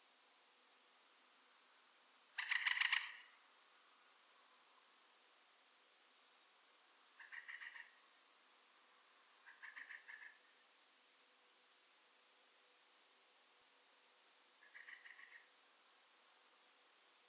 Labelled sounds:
Common Moorhen (Gallinula chloropus)
- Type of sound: nocturnal flight call
- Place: Nijmegen, Nijmegen, Gelderland, Netherlands
- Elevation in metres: 30
- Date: 2021-04-01 04:04